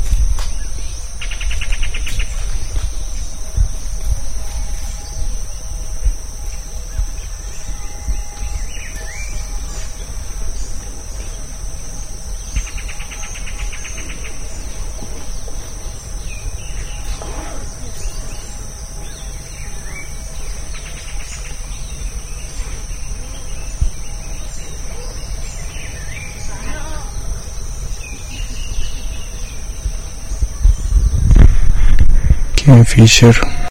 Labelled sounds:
Ringed Kingfisher (Megaceryle torquata)
- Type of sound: call